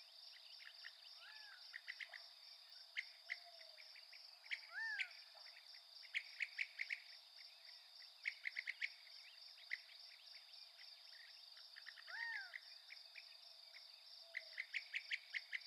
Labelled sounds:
Brown-crested Flycatcher (Myiarchus tyrannulus)
- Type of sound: call